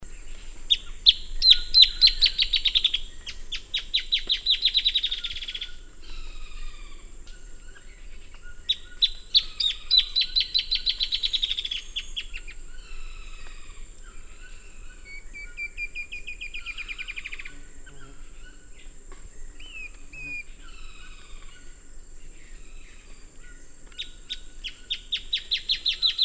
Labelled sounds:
Striated Antbird (Drymophila devillei)
- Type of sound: female song, song
- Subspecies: subochracea
- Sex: male
- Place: Cristalino Jungle Lodge, MT, Brazil
- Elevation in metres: 250
- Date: 2003-11-30 08:43
- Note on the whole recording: Bamboo stand in terra firme forest